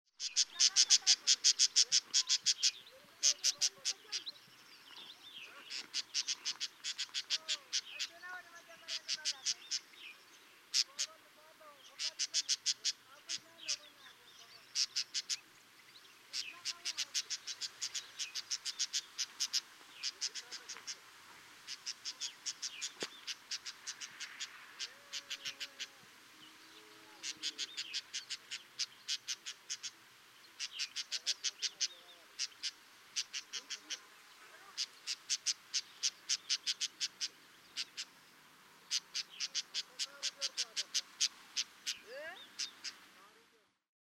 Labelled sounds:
Ethiopian Cisticola (Cisticola lugubris)
- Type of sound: call
- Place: Road from Goba to Sof Omar, Ethiopia
- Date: 2015-12-11 17:00